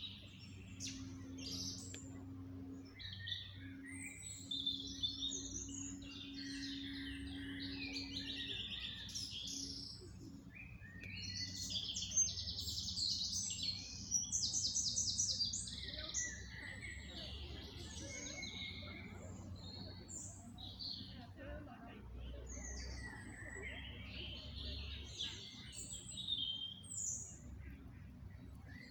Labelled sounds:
Song Thrush (Turdus philomelos)
- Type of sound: song